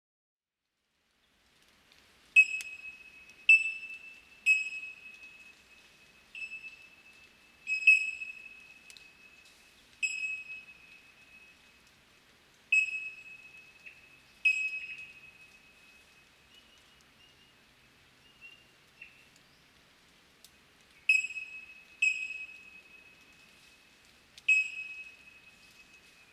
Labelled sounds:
Bell Miner (Manorina melanophrys)
- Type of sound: call
- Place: Dharug National Park (near Gunderman), New South Wales, Australia
- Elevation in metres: 220
- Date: 2013-03-13 11:00